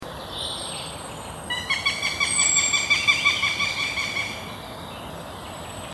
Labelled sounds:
Northern Goshawk (Accipiter gentilis)
- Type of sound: call
- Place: Jeżyce, Poznań, Wielkopolskie Voivodeship, Poland
- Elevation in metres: 90
- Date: 2014-06-05 05:30
- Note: Habitat: Mixed forest near urban area. Recorded with SM2+